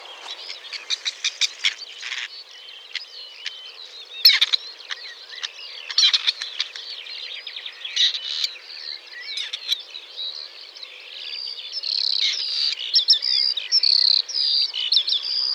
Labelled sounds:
Grey Partridge (Perdix perdix)
- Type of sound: call, flight call, song
- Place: Davron, Yvelines, Île-de-France, France
- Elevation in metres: 110
- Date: 2020-04-18 07:00